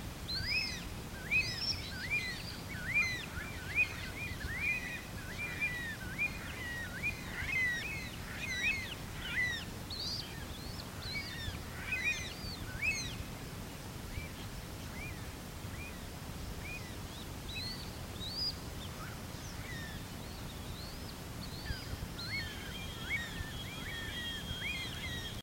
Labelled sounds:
Grey-lined Hawk (Buteo nitidus)
- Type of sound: call
- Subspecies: nitidus
- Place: San Carlos del Rio Negro, Amazonas, Venezuela
- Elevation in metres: 119
- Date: 1985-04-14
- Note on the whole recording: Two interacting pairs. Two birds in flight grappled talons and cartwheeled towards earth